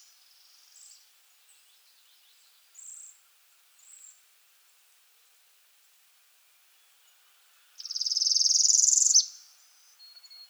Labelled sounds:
Northern Parula (Setophaga americana)
- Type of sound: song